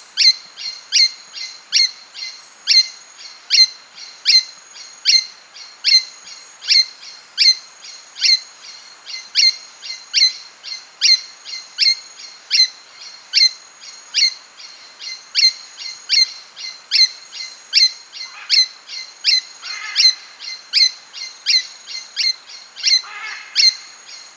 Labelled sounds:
Green Hermit (Phaethornis guy)
- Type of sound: song